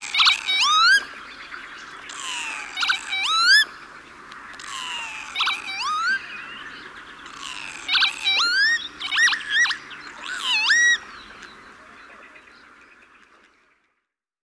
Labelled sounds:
Northern Lapwing (Vanellus vanellus)
- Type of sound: song
- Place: Tulcea, Romania
- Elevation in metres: 0
- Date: 1997-05-28 08:00